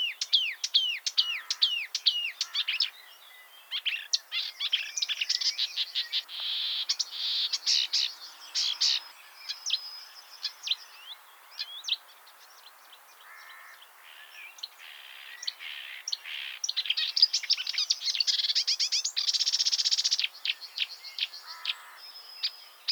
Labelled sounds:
Marsh Warbler (Acrocephalus palustris)